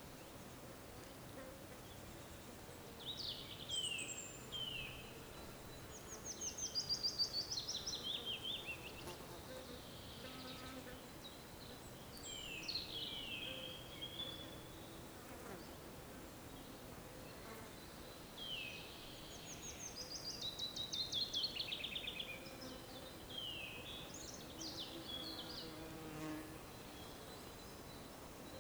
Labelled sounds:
Willow Warbler (Phylloscopus trochilus)
- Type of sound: song